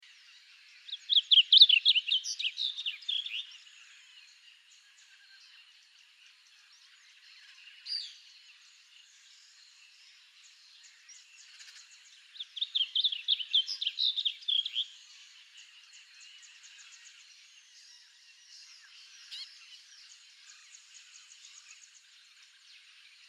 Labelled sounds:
Blue Grosbeak (Passerina caerulea)
- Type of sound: song
- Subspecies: interfusa
- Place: Arroyo Mentidero y Rio Cuchujaqui, Sonora, Mexico
- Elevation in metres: 200
- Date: 2019-07-28 05:41
- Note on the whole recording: adult male moving around with each song